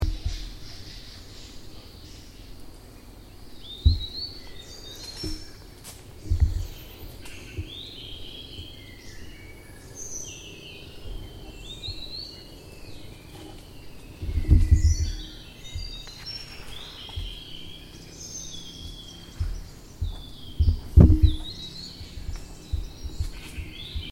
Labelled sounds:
Grey-headed Canary-flycatcher (Culicicapa ceylonensis)
- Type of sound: song
- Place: Protection forest, second point count on forest interior, Laos university demostration forest, Vientiane Prefecture, Laos
- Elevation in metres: 360
- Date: 2018-11-08 07:30
- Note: Male heard on forest interior from understory taking part of a mixed species flock. Recording distance was 10 meters